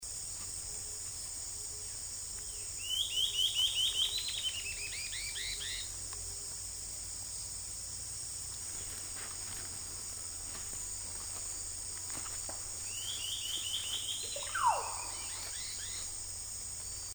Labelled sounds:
White-cheeked Antbird (Gymnopithys leucaspis)
- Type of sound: song
- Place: Solano, Caquetá, Colombia
- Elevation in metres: 200
- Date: 2020-12-12 07:30
- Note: En bejuquero siguiendo hormigas